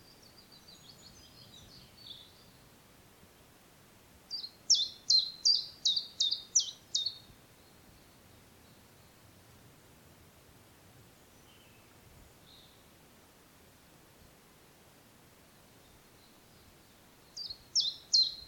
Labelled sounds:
Common Chiffchaff (Phylloscopus collybita)
- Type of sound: song